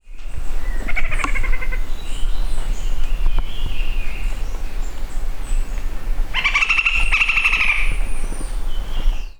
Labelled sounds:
Golden-headed Quetzal (Pharomachrus auriceps)
- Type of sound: call
- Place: Napo: 'Cabañas San Isidro', 1-2 km SW Cosanga, Ecuador
- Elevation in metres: 2100
- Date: 2024-03-09 08:48